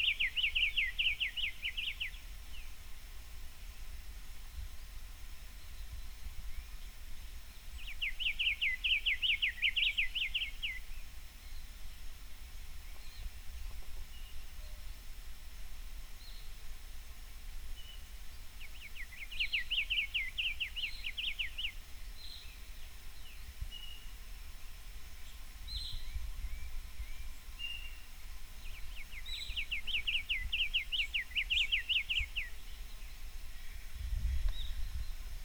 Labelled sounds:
Diademed Tanager (Stephanophorus diadematus)
- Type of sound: song